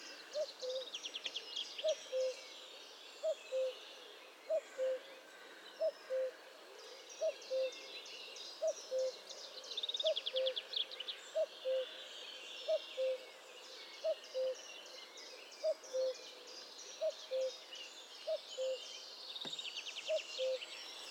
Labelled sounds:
Common Cuckoo (Cuculus canorus)
- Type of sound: song
- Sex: male
- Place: F44 - LA-CHAPELLE-SUR-ERDRE, center, France
- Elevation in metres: 30
- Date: 2022-04-21 11:30